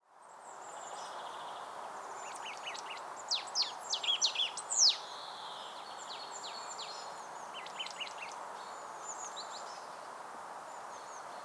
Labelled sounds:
Marsh Tit (Poecile palustris)
- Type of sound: call, song
- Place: Rheindelta - Rheinholz, Gaißau, Vorarlberg, Austria
- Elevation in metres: 420
- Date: 2022-02-18 12:40